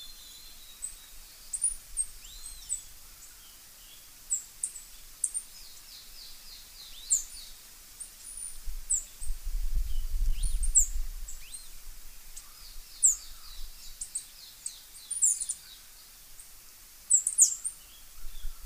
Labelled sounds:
Brassy-breasted Tanager (Tangara desmaresti)
- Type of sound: song